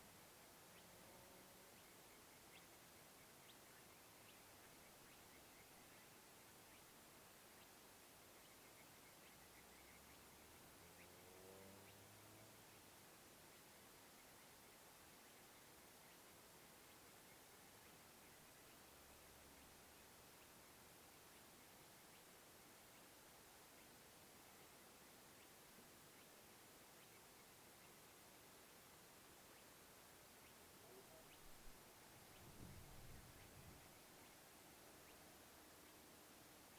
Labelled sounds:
Spotted Crake (Porzana porzana)
- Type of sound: song